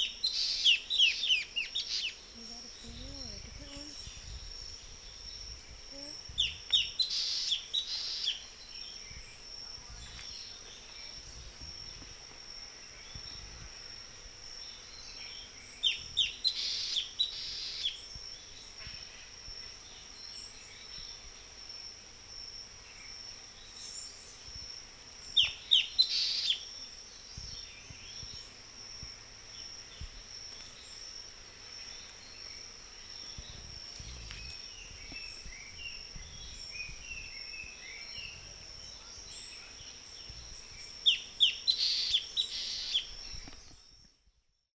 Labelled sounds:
Santa Marta Antbird (Drymophila hellmayri)
- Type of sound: song